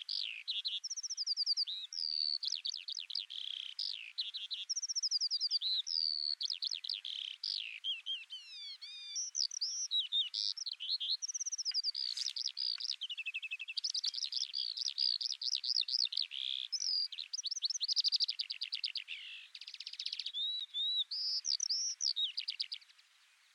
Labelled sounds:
Eurasian Skylark (Alauda arvensis)
- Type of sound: song